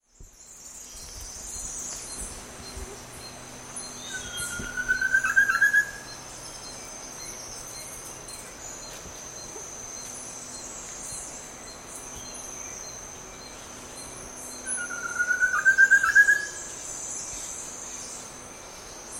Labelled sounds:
Thicket Antpitta (Hylopezus dives)
- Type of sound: alarm call, song
- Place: Arenal Observatory Lodge, Fortuna, Costa Rica
- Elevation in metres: 750
- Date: 2015-07-16 09:30
- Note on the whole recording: Calling in response to playback in forest on edge of observatory garden. Called for over 30 minutes and eventually seen, circling recordist at very close range. Two recordings taken a few minutes apart on same file. Also Black-mantled Howlers in background